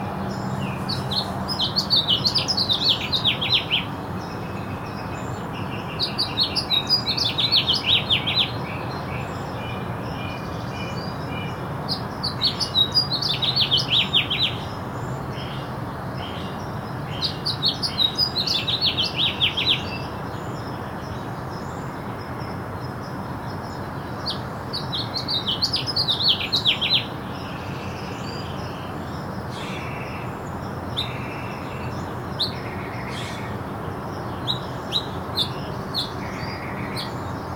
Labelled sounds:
House Finch (Haemorhous mexicanus)
- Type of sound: flight call, song
- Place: Los Angeles, Los Angeles County, California, United States
- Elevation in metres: 190
- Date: 2022-05-16 05:30